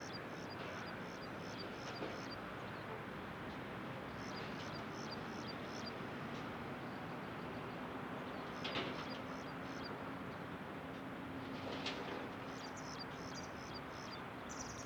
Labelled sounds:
Graceful Prinia (Prinia gracilis)
- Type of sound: song
- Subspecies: hufufae
- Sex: male
- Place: Barbar, Al-Muḥāfaẓat aš-Šamālīyah, Bahrain
- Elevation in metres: 0
- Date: 2022-01-08 11:00